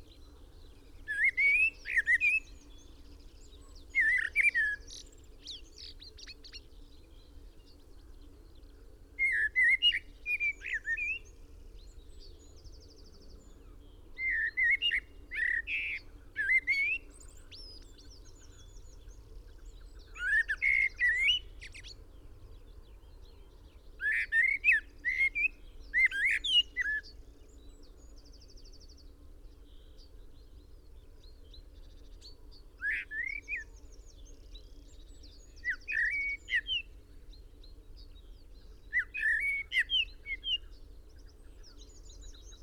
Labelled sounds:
Common Blackbird (Turdus merula)
- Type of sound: song